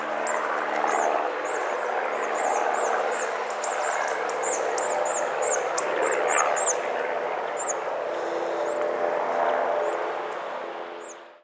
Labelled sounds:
Hawfinch (Coccothraustes coccothraustes)
- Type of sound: flight call
- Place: Muri bei Bern, Bern, Switzerland
- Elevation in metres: 500
- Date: 2021-01-22 14:30
- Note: group of 4 birds flying over